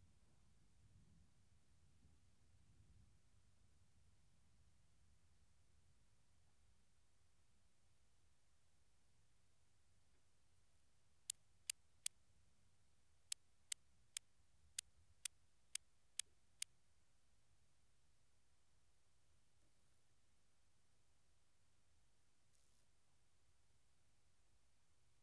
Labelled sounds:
Large Marsh Grasshopper (Stethophyma grossum)